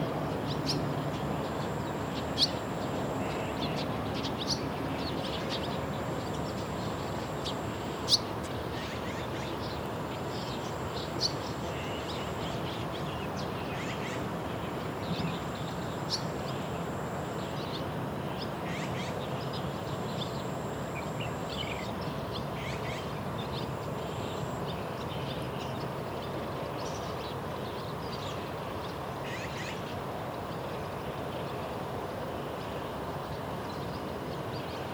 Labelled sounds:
Barn Swallow (Hirundo rustica)